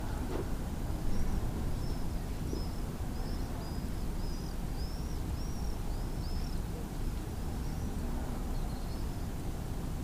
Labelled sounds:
Common Swift (Apus apus)
- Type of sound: call
- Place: Hobro, Mariagerfjord Municipality, North Denmark Region, Denmark
- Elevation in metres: 20
- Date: 2022-08-11 21:43